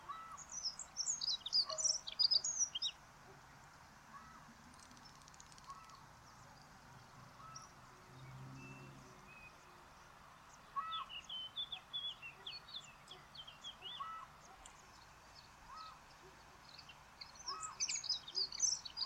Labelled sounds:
Dunnock (Prunella modularis)
- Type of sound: song
- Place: Sítio de Cabanas, São Vicente, Braga, Braga, Portugal
- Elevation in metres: 150
- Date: 2024-04-10 11:10